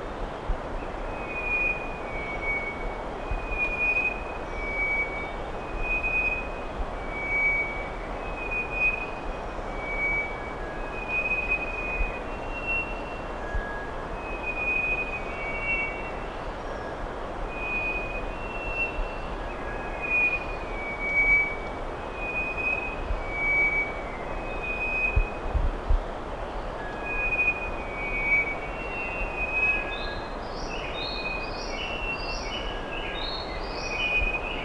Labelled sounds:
Chestnut-breasted Wren (Cyphorhinus thoracicus)
- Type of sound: song